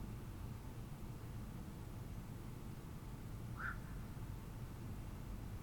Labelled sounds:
Black-crowned Night Heron (Nycticorax nycticorax)
- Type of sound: nocturnal flight call
- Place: Oviedo, Asturias, Principado de Asturias, Spain
- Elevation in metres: 400
- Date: 2020-04-07 04:00